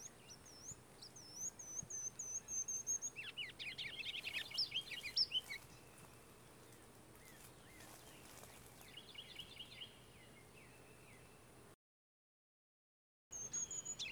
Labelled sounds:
Ruby-crowned Kinglet (Corthylio calendula)